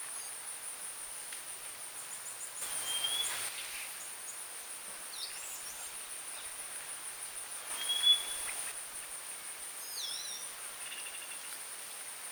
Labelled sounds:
White-crowned Robin-Chat (Cossypha albicapillus)
- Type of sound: song
- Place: West Gonja, Northern Region, Ghana
- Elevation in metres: 240
- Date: 2018-05-01 17:00
- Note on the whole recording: Late afternoon call from single individual about 10 minute walk from the Mole NP motel, overlooking the large water ponds below. I originally listed this recording as Snowy-crowned Robin-chat. My thanks to James Ntakor for emailing me that the correct identification is White-crowned Robin-chat, and that there is a Northern Black Flycatcher in the background. Thanks James